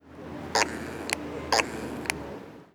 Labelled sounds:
Carrion Crow (Corvus corone)
- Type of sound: call
- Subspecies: corone
- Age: adult
- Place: Tuileries Garden, Paris, Île-de-France, France
- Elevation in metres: 30
- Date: 2020-01-25 15:00
- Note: Click-postfixed call at a foraging site in a public park. Distance: ~3m Equipment: Tascam DR-100MkIII + Sennheiser ME66/K6 Edits: none